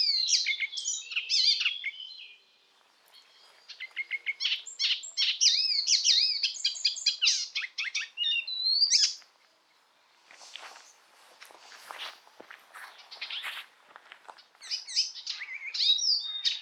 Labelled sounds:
Icterine Warbler (Hippolais icterina)
- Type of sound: song